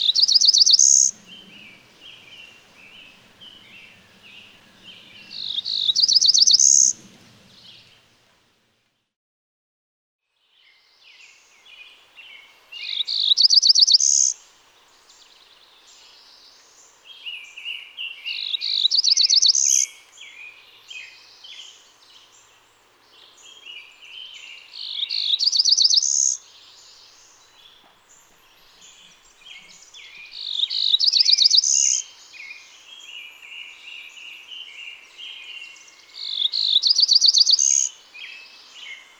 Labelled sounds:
Cerulean Warbler (Setophaga cerulea)
- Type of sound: song